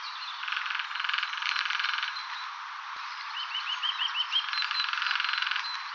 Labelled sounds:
Lesser Spotted Woodpecker (Dryobates minor)
- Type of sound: call, drumming
- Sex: male
- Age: adult
- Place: Middleton Lakes RSPB, Staffordshire, England, United Kingdom
- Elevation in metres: 60
- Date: 2021-03-15 07:00